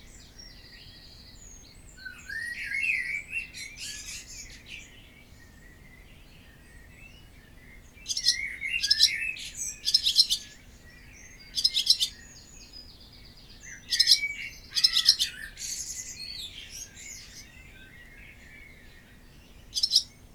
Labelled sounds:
Barn Swallow (Hirundo rustica)
- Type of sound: song